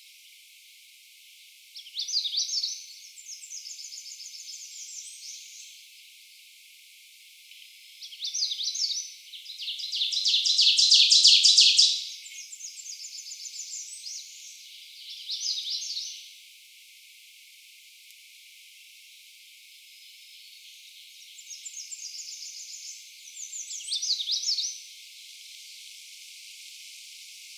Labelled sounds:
Ovenbird (Seiurus aurocapilla)
- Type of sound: song